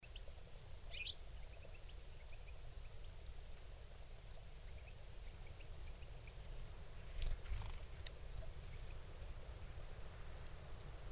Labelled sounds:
European Goldfinch (Carduelis carduelis)
- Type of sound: call, flight call
- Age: adult
- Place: Sierra de Segura (near Don Domingo), Jaén, Andalucía, Spain
- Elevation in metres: 1700
- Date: 2021-11-06
- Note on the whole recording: Recogido mediante grabadora pasiva colocada en un punto donde las aves acuden a beber. el hábitat consiste de pinar abierto de media montaña fuertemente escarpado y con matorral. Por la zona discurre un arroyo en el que diversas especies de pájaros beben y se bañan